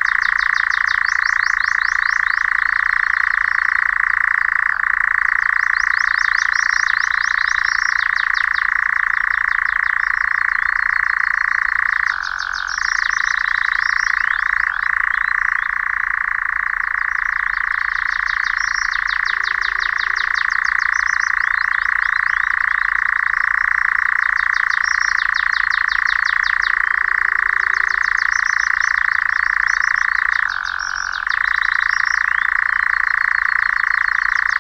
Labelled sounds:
European Nightjar (Caprimulgus europaeus)
- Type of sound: song